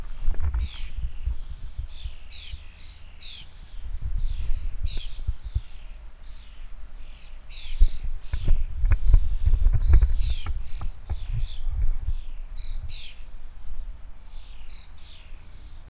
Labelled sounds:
Common Starling (Sturnus vulgaris)
- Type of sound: call
- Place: Verrone, Biella, Piedmont, Italy
- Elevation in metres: 260
- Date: 2014-04-17 09:00
- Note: Acoustic recordings were collected in the natural area belonging to the Verrone Plant (Biella, Italy), Fiat Crhysler Automobiles FCA. Data collection was supported by the Department of Life Sciences and Systems Biology of the University of Torino through a Fiat Crhysler Automobiles FCA (Verrone Plant) research grant